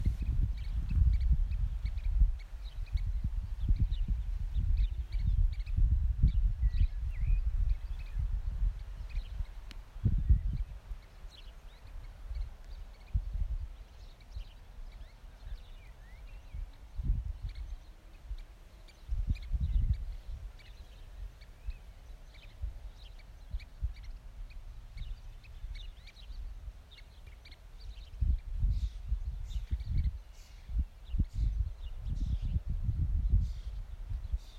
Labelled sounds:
Kentish Plover (Charadrius alexandrinus)
- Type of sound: alarm call
- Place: Terceira Island (near Cabo da Praia), Açores, Portugal
- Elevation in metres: 10
- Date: 2019-07-19 18:30